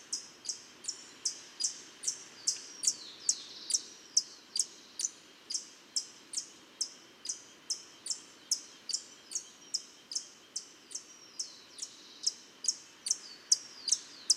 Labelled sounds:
Lesser Violetear (Colibri cyanotus)
- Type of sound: song